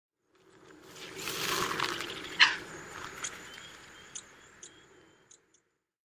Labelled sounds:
Western Bowerbird (Chlamydera guttata)
- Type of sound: call
- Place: Milyering, Cape Range National Park, Exmouth, Australia
- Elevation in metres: 1
- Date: 2012-05-19 16:36
- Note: Alarm (or flight) calls of flushed birds.Recording equipment: Telinga Pro 7 Stereo Dat mic, sound devices 702